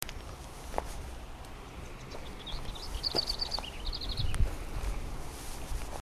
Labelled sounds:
House Wren (Troglodytes aedon)
- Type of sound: song
- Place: Urubamba, Cuzco, Peru
- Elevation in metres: 2885